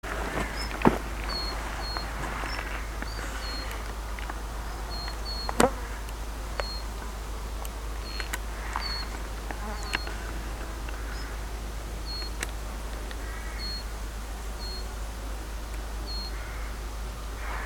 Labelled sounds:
Common Chiffchaff (Phylloscopus collybita)
- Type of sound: call
- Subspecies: tristis
- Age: adult, juvenile
- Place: Khonuu, Momskiy Natsional'nyy Ulus, Respublika Sakha (Yakutiya), Russian Federation
- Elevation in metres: 190
- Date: 2021-07-20 09:00